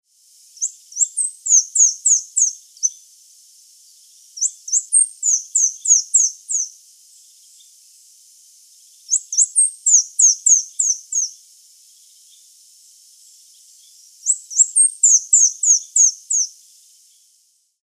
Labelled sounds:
Saffron-billed Sparrow (Arremon flavirostris)
- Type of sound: song
- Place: Reserva Biologica Limoy, Alto Parana, Paraguay
- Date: 2000-09-11